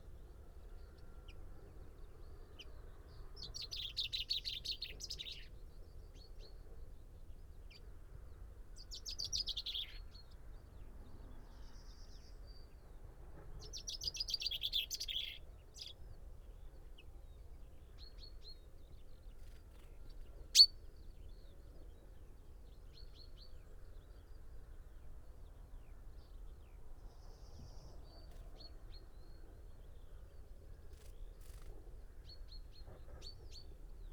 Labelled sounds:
Common Chaffinch (Fringilla coelebs)
- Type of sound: song